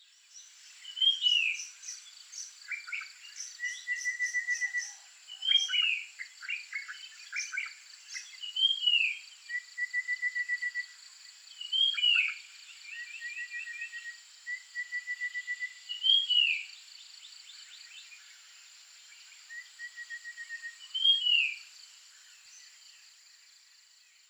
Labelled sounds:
Puff-throated Babbler (Pellorneum ruficeps)
- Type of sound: song
- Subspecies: oreum
- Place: Pha Ngern valley and viewpoint, Vang Vieng, Vientiane Province, Laos
- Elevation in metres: 500
- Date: 2020-05-24 06:15